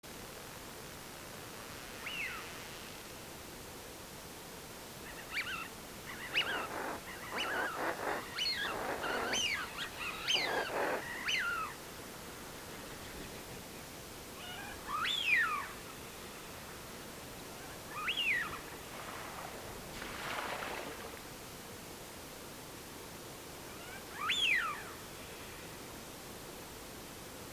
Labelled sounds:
Eurasian Wigeon (Mareca penelope)
- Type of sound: flight call, song
- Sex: female, male
- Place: Momskiy Natsional'nyy Ulus, Sakha Republic, Russian Federation
- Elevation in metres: 500
- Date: 2021-06-12 22:00